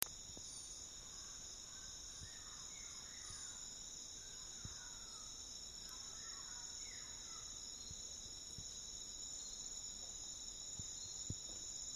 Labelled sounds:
Southern Mealy Amazon (Amazona farinosa)
- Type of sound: song
- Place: Santa Cecilia, Serrania de San Lucas, Colombia
- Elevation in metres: 1550
- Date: 2010-01-08 15:00
- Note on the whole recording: Presumably the same birds as other recordings at this locality, calls came from same place each evening